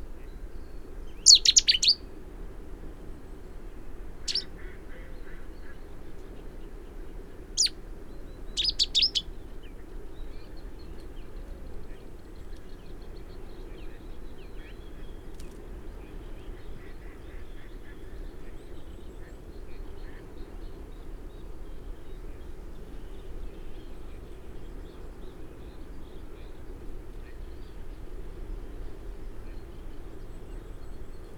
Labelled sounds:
Cetti's Warbler (Cettia cetti)
- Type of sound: song